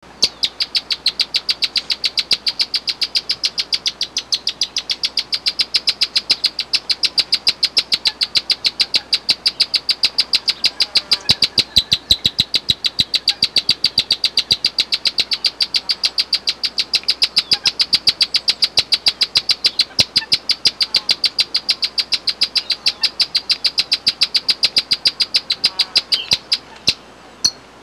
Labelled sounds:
Streak-fronted Thornbird (Phacellodomus striaticeps)
- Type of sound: song, song (long)
- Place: Peru Huacarpay surrounding area - Cusco, Peru
- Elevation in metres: 3130